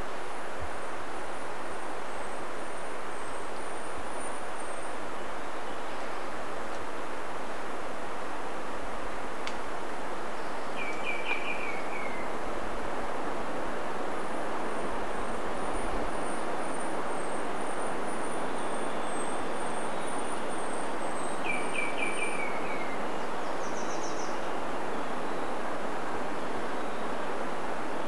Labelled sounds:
Olive-striped Flycatcher (Mionectes olivaceus)
- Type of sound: song